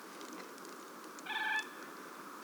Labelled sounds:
Siberian Crane (Leucogeranus leucogeranus)
- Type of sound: call
- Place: Allaikhovsky District, Sakha Republic, Russian Federation
- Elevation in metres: 10
- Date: 2017-07-08 19:30
- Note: High pass filter (400Hz, 6dB)